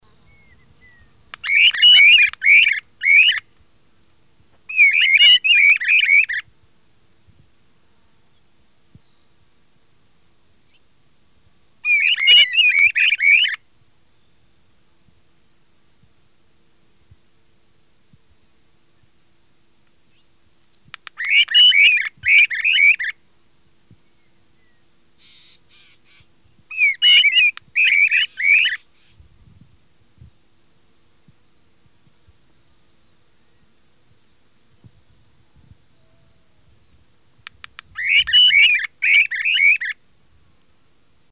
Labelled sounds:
Streamer-tailed Tyrant (Gubernetes yetapa)
- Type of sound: song
- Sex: female, male
- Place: Tapira, Minas Gerais State, Brazil
- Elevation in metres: 1100
- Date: 2007-11-02 10:00